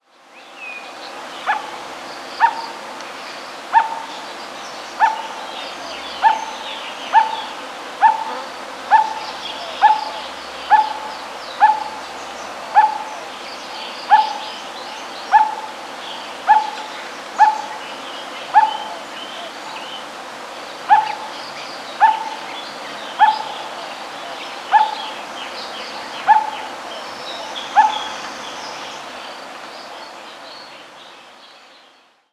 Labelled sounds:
Coppersmith Barbet (Psilopogon haemacephalus)
- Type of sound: song
- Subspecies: indicus
- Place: Pha Chang Park, Wiang Chai District, Chiang Rai, Thailand
- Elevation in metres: 400
- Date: 2023-04-29 12:30